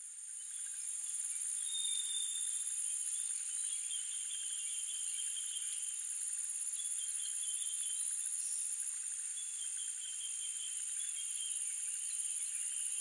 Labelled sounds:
Green Hylia (Hylia prasina)
- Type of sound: call, song
- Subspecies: prasina
- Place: Parc National de la Forêt du Banco, Abidjan, Ivory Coast
- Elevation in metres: 30
- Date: 2016-07-24 09:30